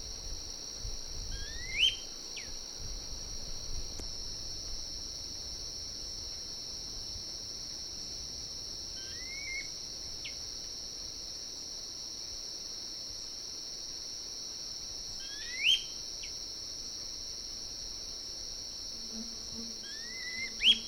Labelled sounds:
Pale-bellied Mourner (Rhytipterna immunda)